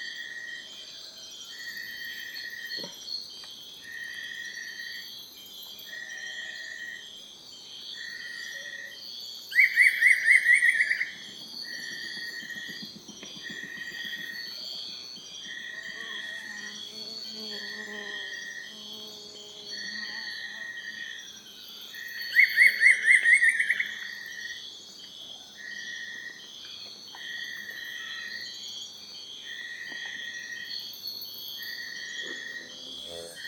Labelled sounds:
Amazonian Barred Woodcreeper (Dendrocolaptes certhia)
- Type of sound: dawn song